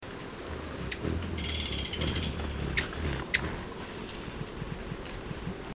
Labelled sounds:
Flame-throated Sunangel (Heliangelus micraster)
- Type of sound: call
- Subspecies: micraster
- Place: Bosque Protegido Huashapamba, Loja, Ecuador
- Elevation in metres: 2800
- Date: 2010-08-02 16:00